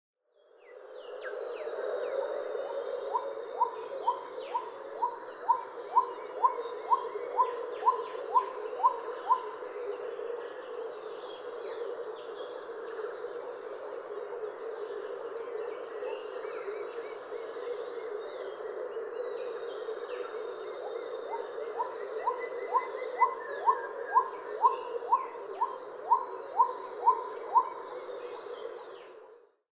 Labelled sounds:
Little Cuckoo-Dove (Macropygia ruficeps)
- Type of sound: song
- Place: Mount Kinabalu lower slopes, Sabah, Borneo, Malaysia
- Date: 2017-02-04 06:30